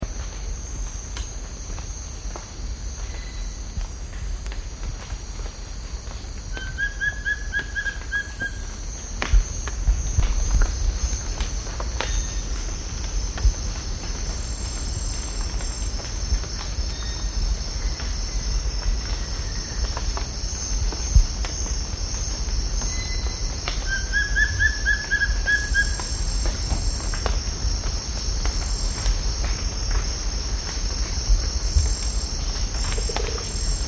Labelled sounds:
Wing-barred Piprites (Piprites chloris)
- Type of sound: call, song
- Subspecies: tschudii
- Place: Tiputini Biodiversity Station, Napo, Ecuador
- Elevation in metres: 240
- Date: 1999-08-11 09:30